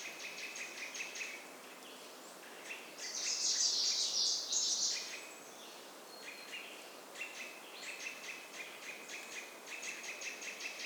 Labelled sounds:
Eurasian Nuthatch (Sitta europaea)
- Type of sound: call